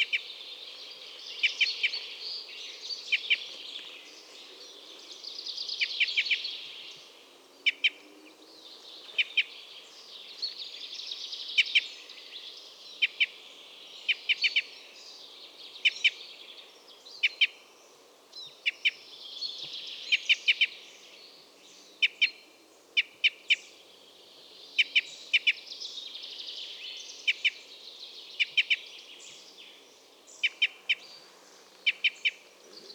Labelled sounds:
Red Crossbill (Loxia curvirostra)